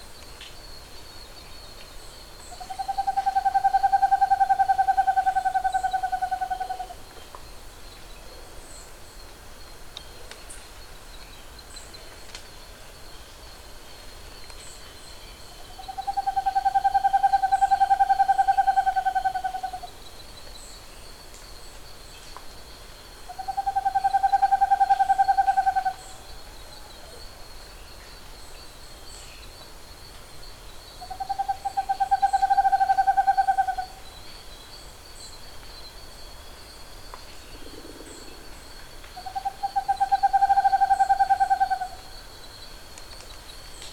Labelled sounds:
Black-capped Screech Owl (Megascops atricapilla)
- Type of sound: ID certainty 100%. (Archiv. tape 321 side B track 2 seq. D)